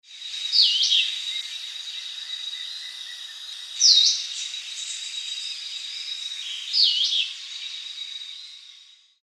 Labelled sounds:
Greenish Elaenia (Myiopagis viridicata)
- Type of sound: song
- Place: Monumento Moises Bertoni, Alto Parana, Paraguay
- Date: 2000-09-23